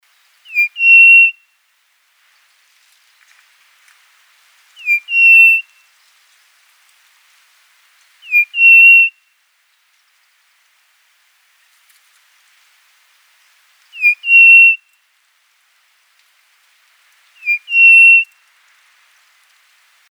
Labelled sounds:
Red-shouldered Vanga (Calicalicus rufocarpalis)
- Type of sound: song
- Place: La Table National Park, Madagascar
- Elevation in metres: 140
- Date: 2012-11-08